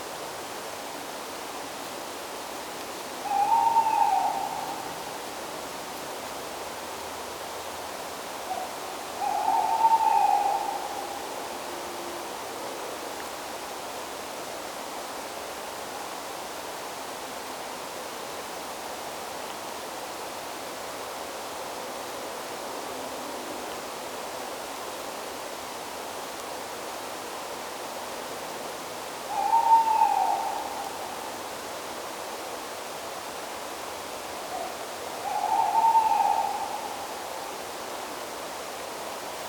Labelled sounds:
Tawny Owl (Strix aluco)
- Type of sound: song
- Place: Gmina Turawa (near Zawada), województwo opolskie, Poland
- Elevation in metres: 170
- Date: 2022-02-10 19:00
- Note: the same individual as in the recording XC757495